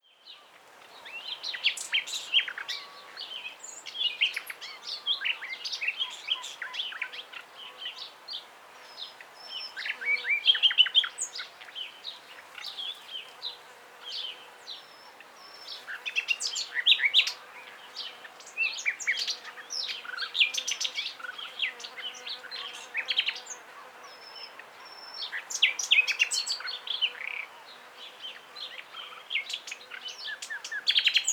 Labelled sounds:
Common Nightingale (Luscinia megarhynchos)
- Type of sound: song
- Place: Marseille, Bouches-du-Rhône, Provence-Alpes-Côte d'Azur, France
- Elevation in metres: 10
- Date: 2015-04-25 14:30
- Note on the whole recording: High-pass filter (1200Hz, 6dB)